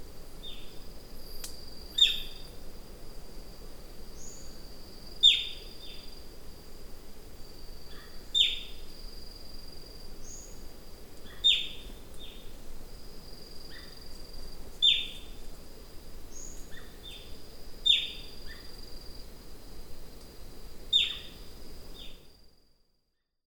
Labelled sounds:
Rufous-capped Antthrush (Formicarius colma)
- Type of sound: call